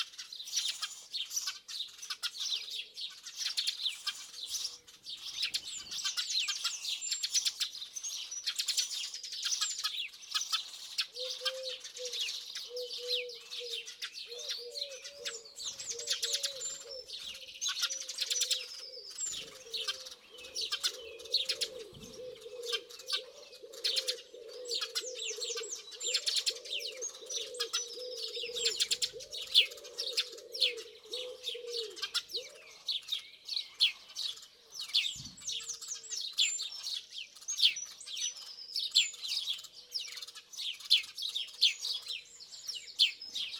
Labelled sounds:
Eurasian Tree Sparrow (Passer montanus)
- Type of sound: call